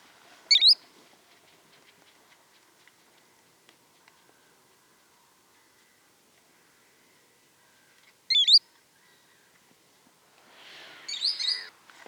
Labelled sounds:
Green Sandpiper (Tringa ochropus)
- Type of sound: flight call
- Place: Genêts, Manche, Normandie, France
- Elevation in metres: 0
- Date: 2019-08-25 07:30